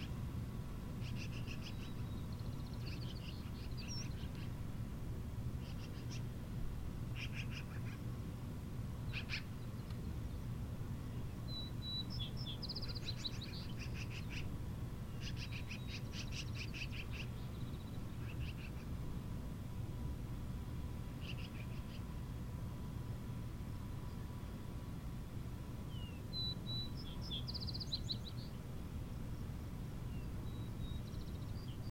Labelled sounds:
Black-billed Magpie (Pica hudsonia)
- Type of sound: call